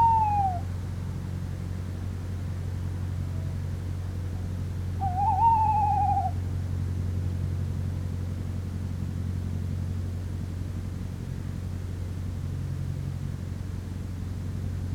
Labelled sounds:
Tawny Owl (Strix aluco)
- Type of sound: song